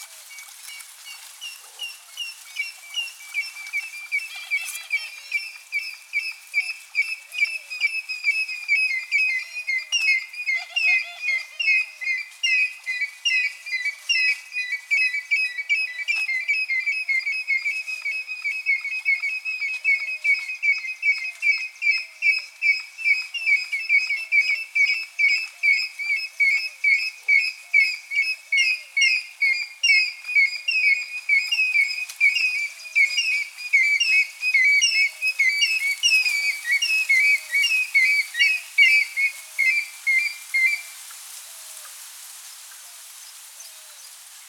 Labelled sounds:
African Grey Hornbill (Lophoceros nasutus)
- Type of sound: song
- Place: Ndiedieng (near Kaolack), Kaolack, Kaolack Region, Senegal
- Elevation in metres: 0
- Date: 2023-02-07 08:00